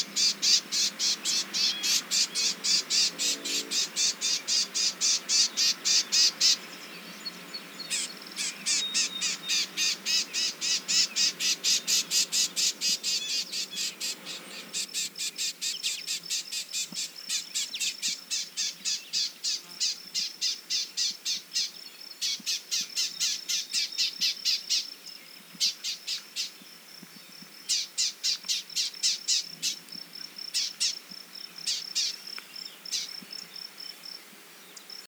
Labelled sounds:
Bell's Vireo (Vireo bellii)
- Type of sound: call